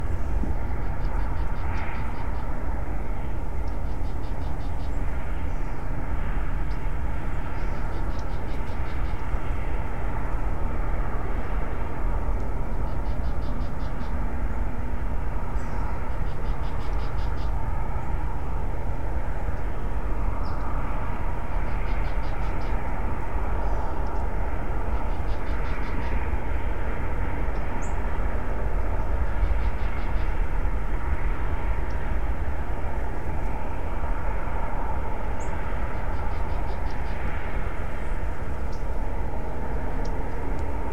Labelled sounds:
Black-tailed Gnatcatcher (Polioptila melanura)
- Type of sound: call
- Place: Calexico, Imperial County, California, United States
- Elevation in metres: 10
- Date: 2021-10-06 07:50